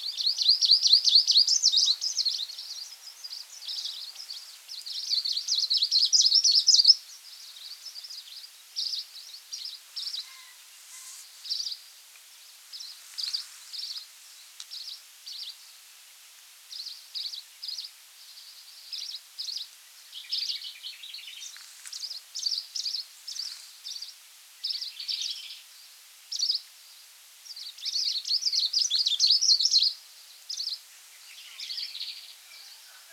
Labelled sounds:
Two-barred Warbler (Phylloscopus plumbeitarsus)